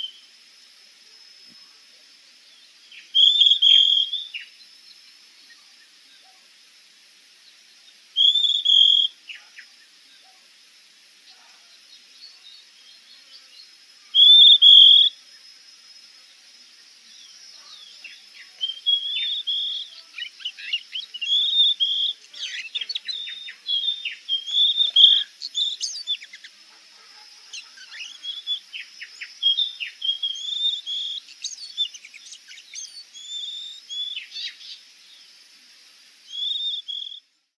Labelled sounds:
Grey Tit-Flycatcher (Myioparus plumbeus)